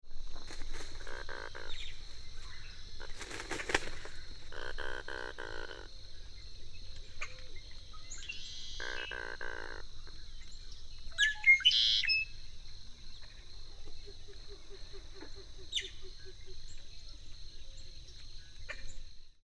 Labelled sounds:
Anhinga (Anhinga anhinga)
- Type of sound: alarm call
- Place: Ochopee, Collier County, Florida, United States
- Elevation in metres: 0
- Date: 2022-02-25 08:00